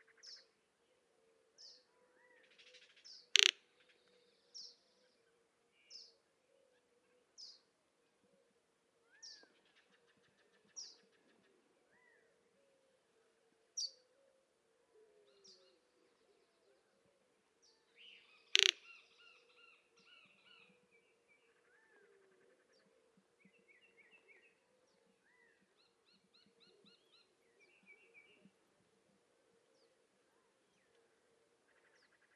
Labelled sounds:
Greater Roadrunner (Geococcyx californianus)
- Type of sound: bill rattle